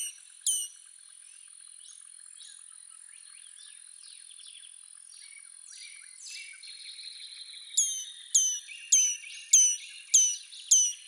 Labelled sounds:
Violet-crowned Hummingbird (Leucolia violiceps)
- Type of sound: song